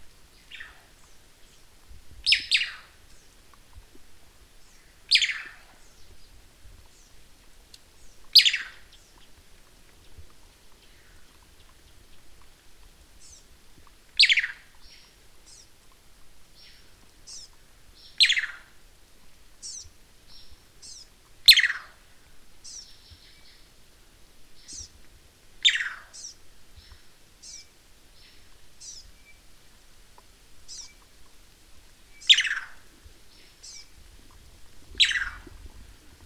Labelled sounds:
Rwenzori Turaco (Gallirex johnstoni)
- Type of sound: call